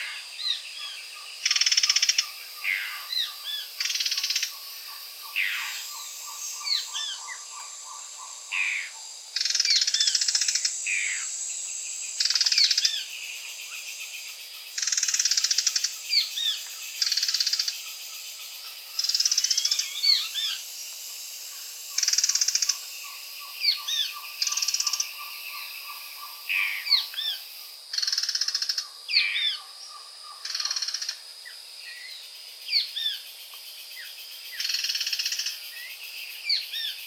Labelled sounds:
White-breasted Wood Wren (Henicorhina leucosticta)
- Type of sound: call